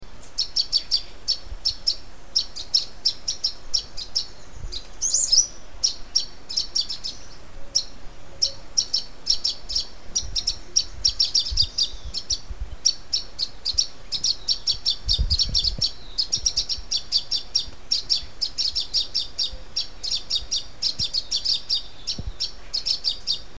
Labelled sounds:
Crimson-backed Sunbird (Leptocoma minima)
- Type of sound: call
- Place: Ooty, Tamil Nadu, India
- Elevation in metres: 2250
- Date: 2010-01-21